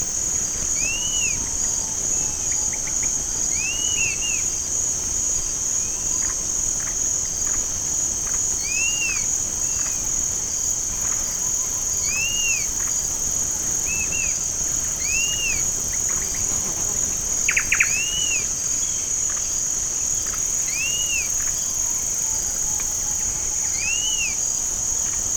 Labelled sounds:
Chestnut-capped Puffbird (Bucco macrodactylus)
- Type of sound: call
- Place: near Autazes, amazonas., Brazil
- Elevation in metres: 50
- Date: 2014-05-22 06:00